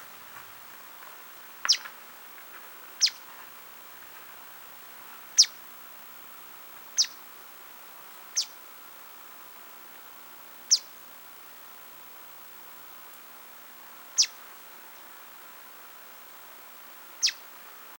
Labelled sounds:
Volcano Junco (Junco vulcani)
- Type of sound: call